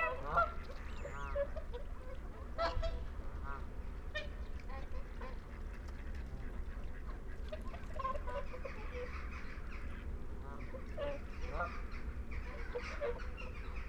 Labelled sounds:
Whooper Swan (Cygnus cygnus)